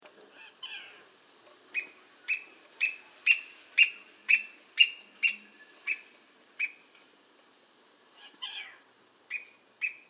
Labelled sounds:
Squirrel Cuckoo (Piaya cayana)
- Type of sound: call, song
- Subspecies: mexicana
- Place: Copala, Concordia, Sinaloa, Mexico
- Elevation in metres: 500
- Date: 2019-04-22 11:56
- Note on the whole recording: at least three birds present